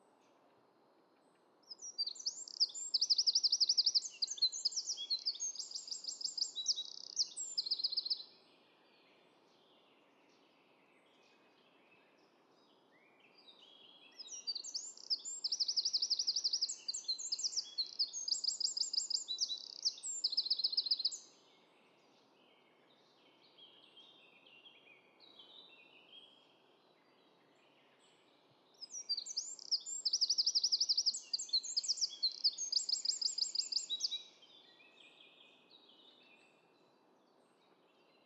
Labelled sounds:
Eurasian Wren (Troglodytes troglodytes)
- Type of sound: song